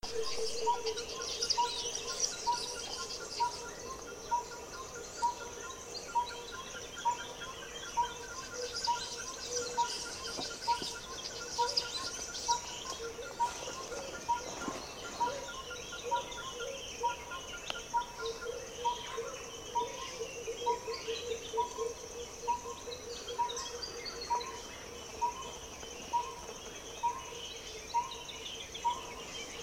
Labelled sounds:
Red-rumped Tinkerbird (Pogoniulus atroflavus)
- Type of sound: call
- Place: Atewa Range, Ghana
- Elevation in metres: 200
- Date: 2018-03-27 09:00
- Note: The typical tooting call